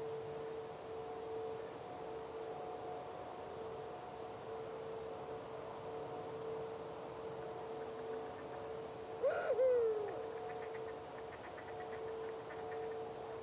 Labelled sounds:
Eurasian Eagle-Owl (Bubo bubo)
- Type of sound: song